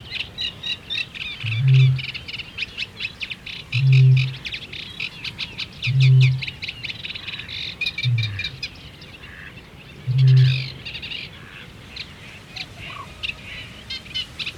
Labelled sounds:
Eurasian Bittern (Botaurus stellaris)
- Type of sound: song
- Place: East Bank, Cley NNT Reserve, North Norfolk District, Norfolk, England, United Kingdom
- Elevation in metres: 0
- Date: 1980-05-31 04:30
- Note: boom